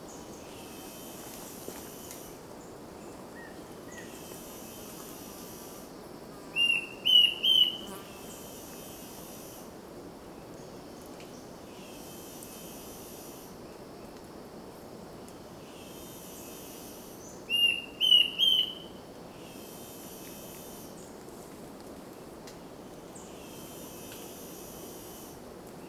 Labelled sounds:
Cundinamarca Antpitta (Grallaria kaestneri)
- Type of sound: song